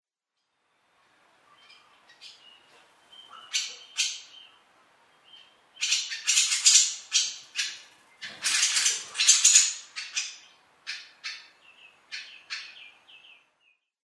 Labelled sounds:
Welcome Swallow (Hirundo neoxena)
- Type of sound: call
- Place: Mapara Forest Reserve, New Zealand
- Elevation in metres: 450
- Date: 2010-09-05 11:00
- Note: Pair of birds perched in a barn